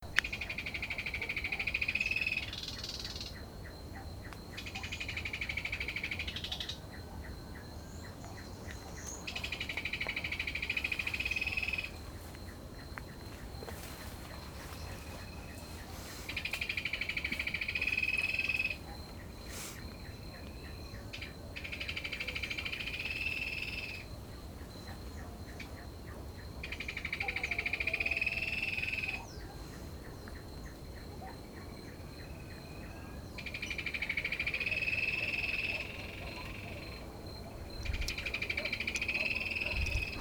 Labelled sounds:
Trilling Gnatwren (Ramphocaenus melanurus)
- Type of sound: song
- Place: Reserva La Montaña Aula Manzanillo, Colombia
- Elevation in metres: 2100
- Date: 2017-10-30 08:00